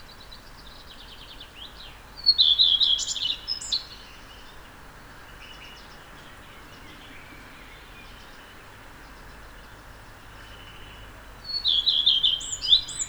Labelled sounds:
Common Redstart (Phoenicurus phoenicurus)
- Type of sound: song